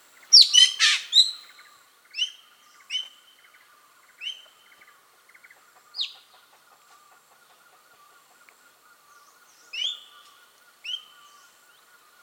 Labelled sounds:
Hair-crested Drongo (Dicrurus hottentottus)
- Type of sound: song